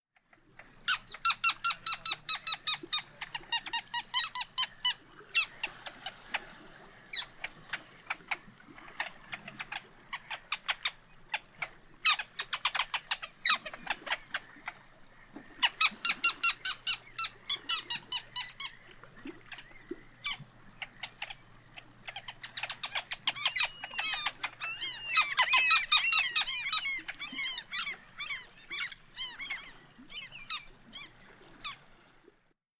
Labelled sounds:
Little Gull (Hydrocoloeus minutus)
- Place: Lövöbådan, Västerbottens län, Sweden
- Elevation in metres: 0
- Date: 2020-05-08 05:00